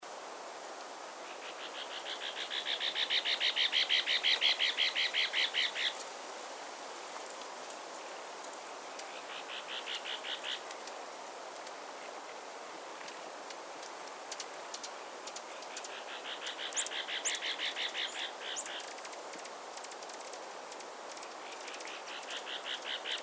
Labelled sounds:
Thick-billed Miner (Geositta crassirostris)
- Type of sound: song
- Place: San Antonio District, Huarochirí, Lima, Peru
- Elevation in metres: 2300
- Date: 2015-07-16 10:00
- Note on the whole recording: Response to playback from a pair (same as in XC262774) that were perched high on boulders on cliff over road. The singing bird waved wings over back as it sang. Rate the quality of this recording (A is best, E worst):